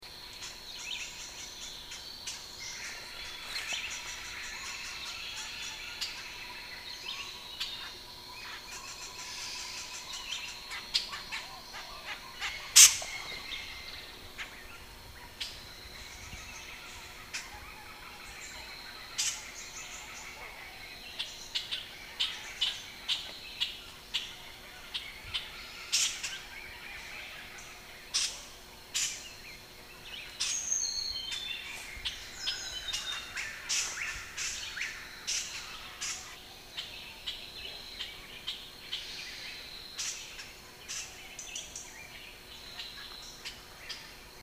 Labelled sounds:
Puff-throated Bulbul (Alophoixus pallidus)
- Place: Sangkrous Preychheu Community Forest, Oddar Meanchey Province, Cambodia
- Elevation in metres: 60
- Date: 2010-11-12 16:00